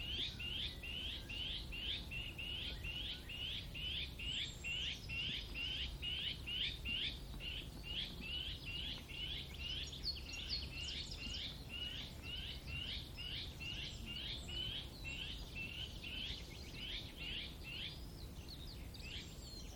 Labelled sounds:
Common Whitethroat (Curruca communis)